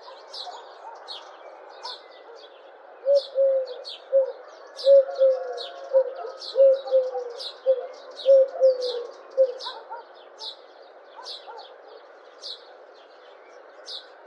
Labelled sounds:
Eurasian Collared Dove (Streptopelia decaocto)
- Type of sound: song